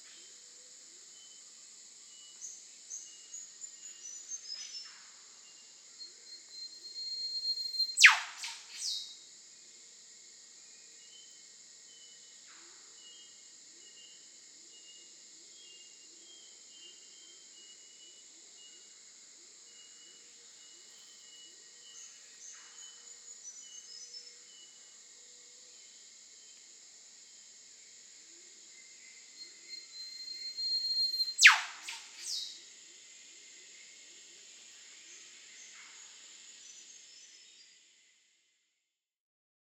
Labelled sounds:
Eastern Whipbird (Psophodes olivaceus)
- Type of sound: song